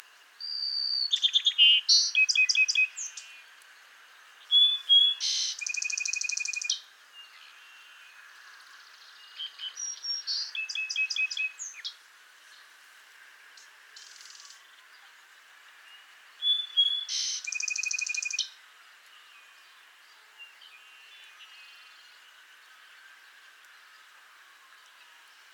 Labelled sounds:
Song Sparrow (Melospiza melodia)
- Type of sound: song
- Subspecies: mexicana
- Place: Parque Ecológico de Xochimilco, Mexico
- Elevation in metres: 2200
- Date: 2021-06-11 11:00